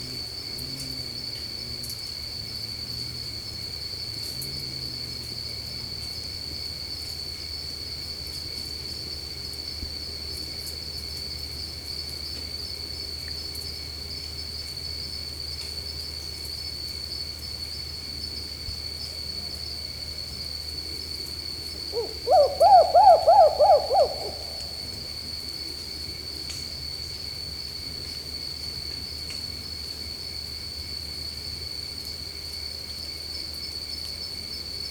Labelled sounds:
Mottled Owl (Strix virgata)